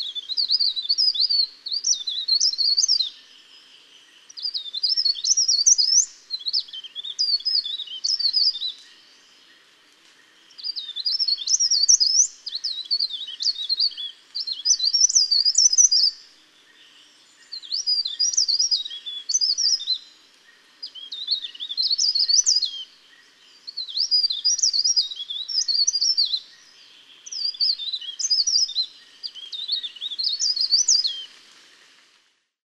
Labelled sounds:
Mountain Leaf Warbler (Phylloscopus trivirgatus)
- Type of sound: song